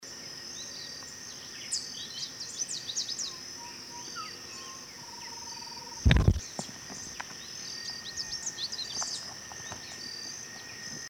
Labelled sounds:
Chestnut-capped Warbler (Basileuterus delattrii)
- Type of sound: song
- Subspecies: mesochrysus
- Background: Thryophilus rufalbus (song)
- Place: Magdalena: San Lorenzo ridge, Sierra Nevada de Santa Marta, Colombia
- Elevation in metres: 1200
- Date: 2007-02-25 07:18
- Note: Edge of semi-humid forest. Krabbe (2008) cut 1. Tape reference: A 213, 218